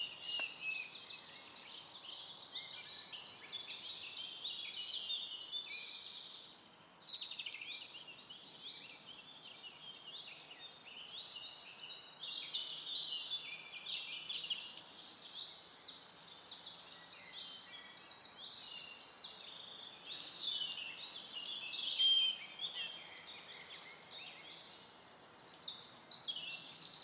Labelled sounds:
Collared Flycatcher (Ficedula albicollis)